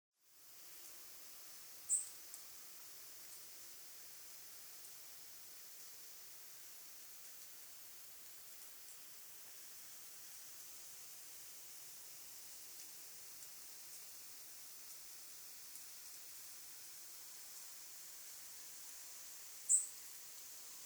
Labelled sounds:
Black-and-white Warbler (Mniotilta varia)
- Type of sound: call
- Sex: female
- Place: Oak Hammock Trail, Merritt Island NWR, Brevard County, Florida, United States
- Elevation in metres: 0
- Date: 2014-03-21 10:29
- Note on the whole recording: foraging on oak tree